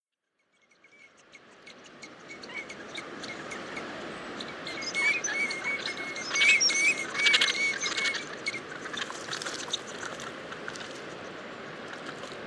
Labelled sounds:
Eurasian Teal (Anas crecca)
- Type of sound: call
- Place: Saleen Creek, County Cork, Ireland
- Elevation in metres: 0
- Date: 2020-12-29 12:00
- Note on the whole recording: Calls from a group of 15-20 birds feeding in and resting alongside a muddy channel at low tide. Strong winds and swaying trees adding background noise